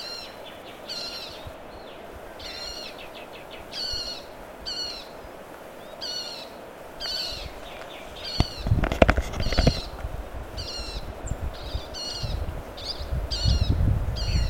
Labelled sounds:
Yellow-faced Parrotlet (Forpus xanthops)
- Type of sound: begging calls?